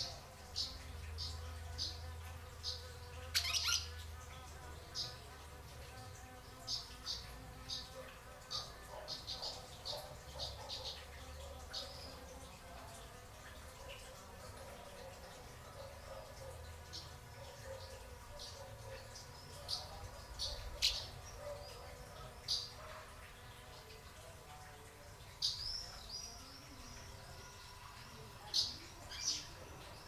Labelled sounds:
Eurasian Crag Martin (Ptyonoprogne rupestris)